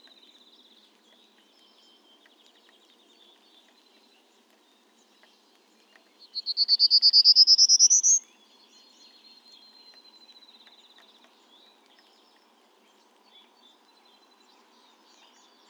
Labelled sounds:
Prairie Warbler (Setophaga discolor)
- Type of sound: song